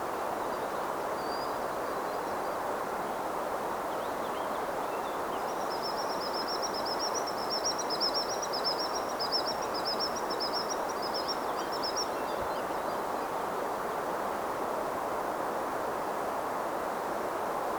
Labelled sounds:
Common Sandpiper (Actitis hypoleucos)
- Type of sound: song